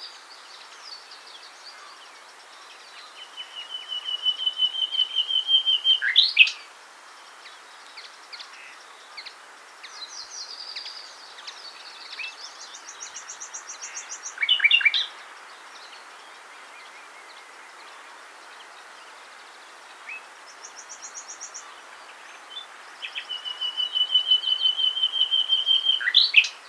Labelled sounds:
Common Nightingale (Luscinia megarhynchos)
- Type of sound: song